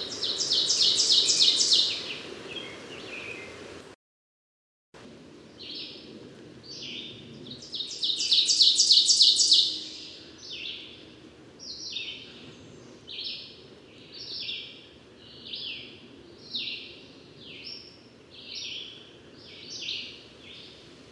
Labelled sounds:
Ovenbird (Seiurus aurocapilla)